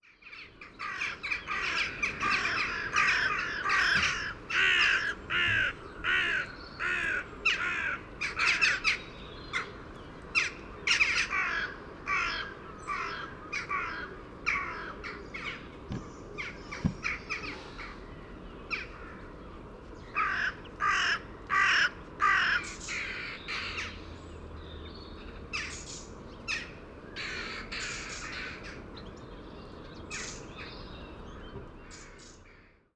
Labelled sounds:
Western Jackdaw (Coloeus monedula)
- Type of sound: flight call
- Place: Great Britain (near Saint Mellons), Cardiff, Wales, United Kingdom
- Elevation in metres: 10
- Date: 2022-12-26 08:08